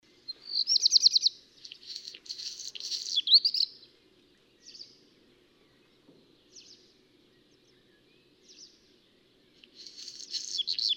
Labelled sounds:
Black Redstart (Phoenicurus ochruros)
- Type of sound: song
- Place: Bellaguarda, Les Garrigues, Catalunya, Spain
- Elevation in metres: 650
- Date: 2017-04-16 06:30